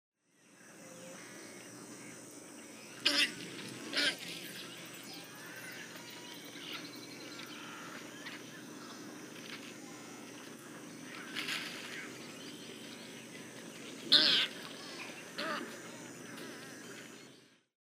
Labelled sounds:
Western Cattle Egret (Bubulcus ibis)
- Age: juvenile
- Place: Orlando Wetlands, Christmas, Orange County, Florida, United States
- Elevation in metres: 0
- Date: 2013-07-07 07:14
- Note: from full-grown juveniles in palm trees over marsh